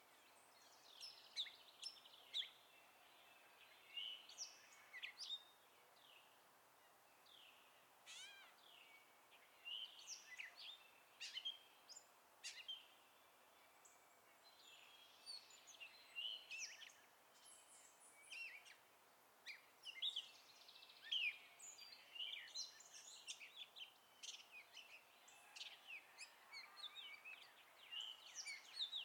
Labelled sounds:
Grey Catbird (Dumetella carolinensis)
- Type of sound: call, song
- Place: Pittsburgh, Allegheny County, Pennsylvania, United States
- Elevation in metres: 320
- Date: 2020-05-02 09:30